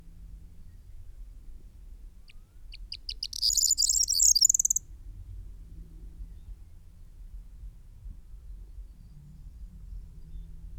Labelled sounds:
Corn Bunting (Emberiza calandra)
- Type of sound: song
- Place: Ryedale District (near Helperthorpe), North Yorkshire, England, United Kingdom
- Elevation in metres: 80
- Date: 2013-06-13 21:29